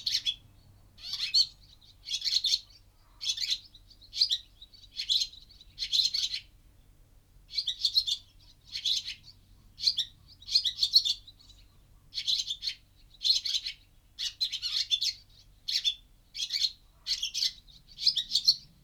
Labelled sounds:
Barn Swallow (Hirundo rustica)
- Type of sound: song